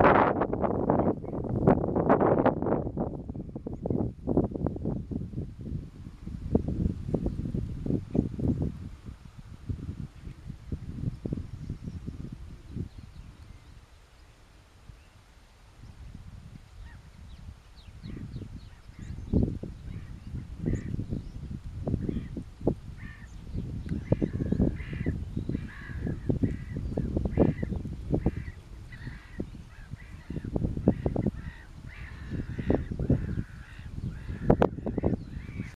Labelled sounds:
Black-headed Gull (Chroicocephalus ridibundus)
- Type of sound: flight call
- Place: Toky, Pidvolochys'kyi district, Ternopil's'ka oblast, Ukraine
- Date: 2016-04-03 13:19